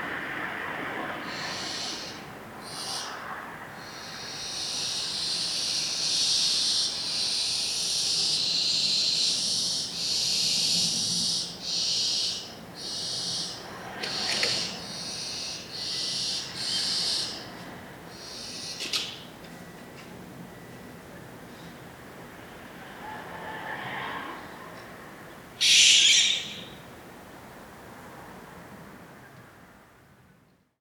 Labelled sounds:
Western Barn Owl (Tyto alba)